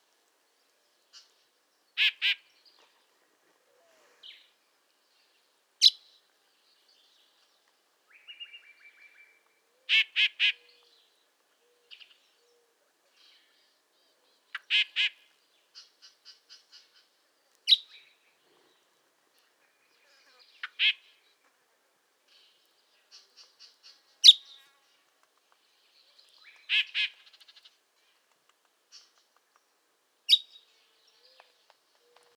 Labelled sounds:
Yellow-breasted Chat (Icteria virens)
- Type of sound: song